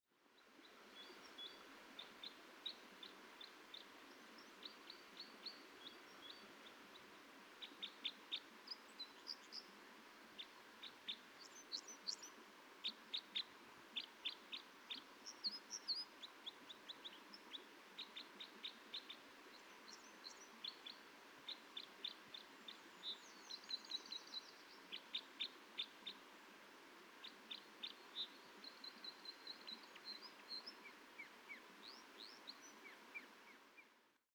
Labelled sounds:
Red Crossbill (Loxia curvirostra)
- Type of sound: call, song
- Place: Tivedens National Park, Västergötland, Sweden
- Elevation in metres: 170
- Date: 2016-03-13 06:19